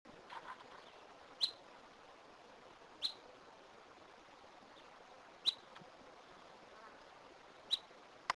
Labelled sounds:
Hammond's Flycatcher (Empidonax hammondii)
- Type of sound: call
- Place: Patagonia Lake, Santa Cruz County, AZ, United States
- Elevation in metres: 1180
- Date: 2009-03-30 14:30
- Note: 'peep' calls